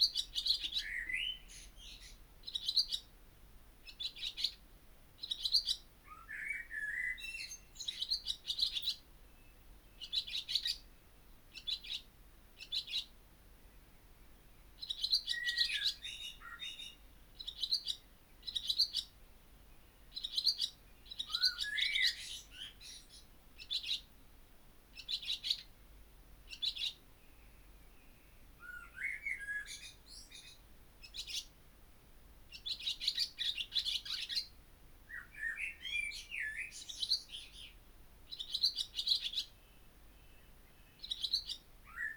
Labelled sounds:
Barn Swallow (Hirundo rustica)
- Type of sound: song